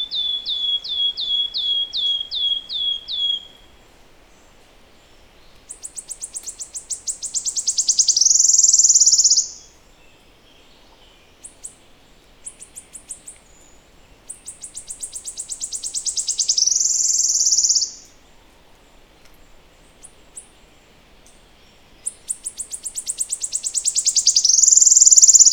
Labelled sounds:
Wood Warbler (Phylloscopus sibilatrix)
- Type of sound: song